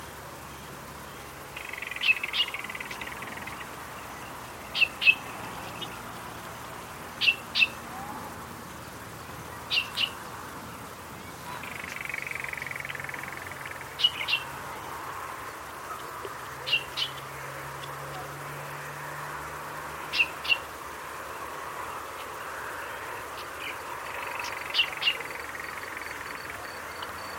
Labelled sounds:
Baillon's Crake (Zapornia pusilla)
- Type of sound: call
- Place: East London (near Zwelitsha), Amatole, Eastern Cape, South Africa
- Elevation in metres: 360
- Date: 2014-09-20 09:30
- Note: A rattling call like trrrrrrrrrrrrrrrr heard 3 times in this clip between the Lesser Swamp Warbler warning calls. Bird not seen but was heard in a thick reed bed